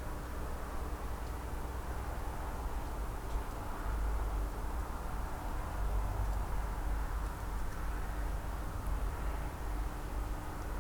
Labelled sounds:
Tawny Owl (Strix aluco)
- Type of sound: call